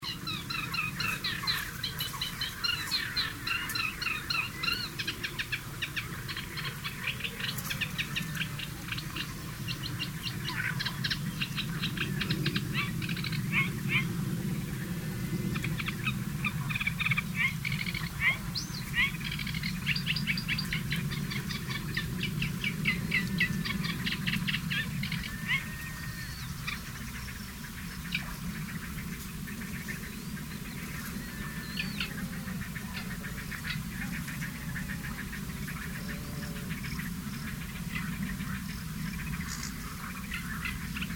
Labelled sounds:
Eurasian Reed Warbler (Acrocephalus scirpaceus)
- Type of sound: song
- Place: Saulgé, Vienne, Aquitaine-Limousin-Poitou-Charentes, France
- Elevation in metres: 120
- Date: 2016-06-06 10:30